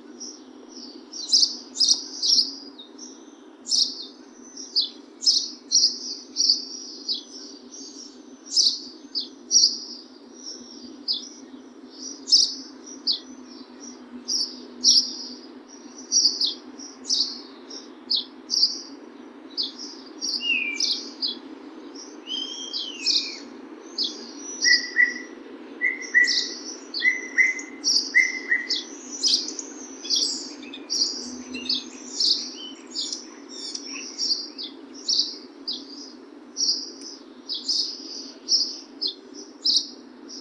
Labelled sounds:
House Sparrow (Passer domesticus)